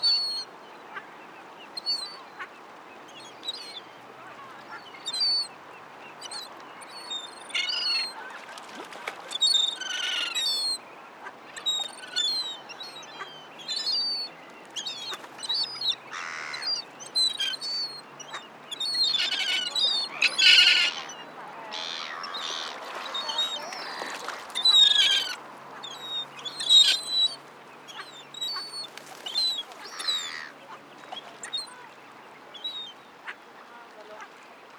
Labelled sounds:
Lesser Black-backed Gull (Larus fuscus)
- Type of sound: call
- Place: Reykjavík, Capital Region, Iceland
- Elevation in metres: 0
- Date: 2018-08-17 14:00